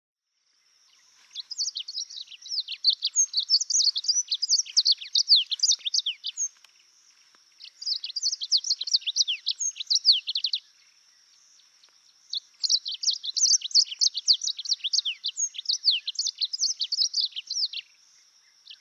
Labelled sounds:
Reichenow's Seedeater (Crithagra reichenowi)
- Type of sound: song
- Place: Kilimanjaro Golf and Wildlife Estate, Usa River, Arusha, Tanzania
- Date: 2019-11-07 17:30